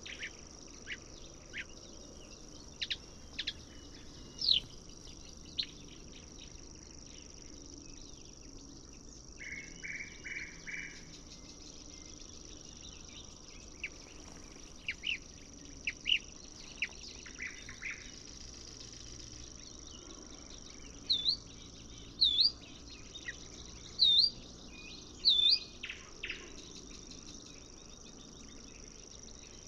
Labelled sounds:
Marsh Warbler (Acrocephalus palustris)